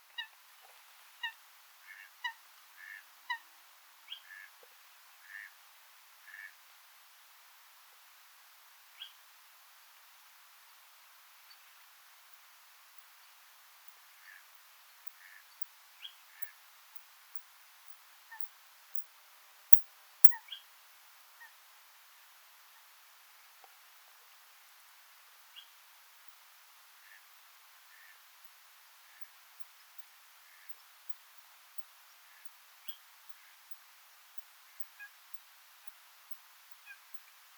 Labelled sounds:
Spotted Crake (Porzana porzana)
- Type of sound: song
- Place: undisclosed, Cambridgeshire, United Kingdom
- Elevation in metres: 0
- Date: 2021-05-19 22:00